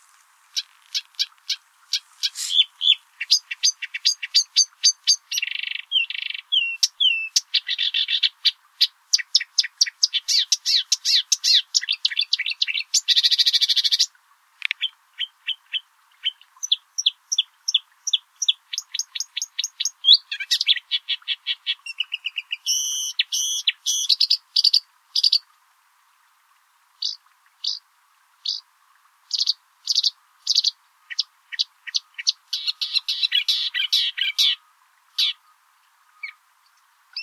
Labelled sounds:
Marsh Warbler (Acrocephalus palustris)
- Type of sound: song